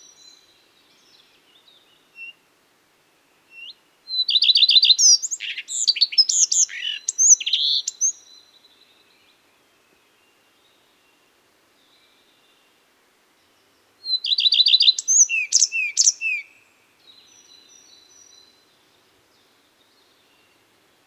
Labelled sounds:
Common Redstart (Phoenicurus phoenicurus)
- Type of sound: song